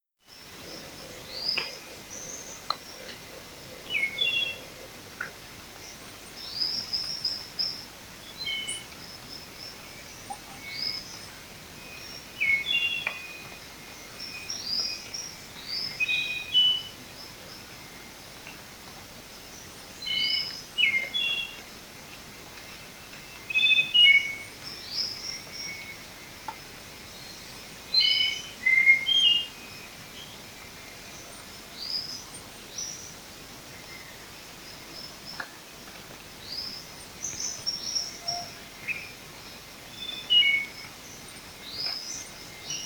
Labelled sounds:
Speckled Nightingale-Thrush (Catharus maculatus)
- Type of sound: song
- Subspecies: maculatus
- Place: Santa María, Boyacá, Colombia
- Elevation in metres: 1100
- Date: 2017-05-13 07:50